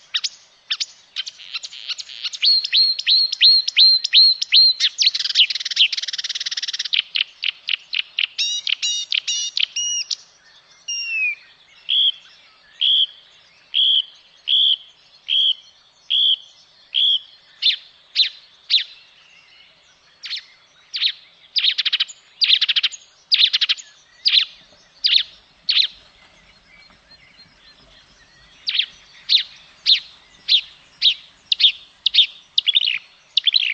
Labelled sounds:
Marsh Warbler (Acrocephalus palustris)
- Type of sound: song